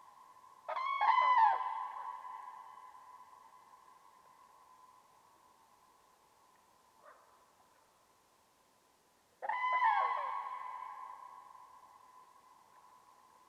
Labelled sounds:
Common Crane (Grus grus)
- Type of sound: call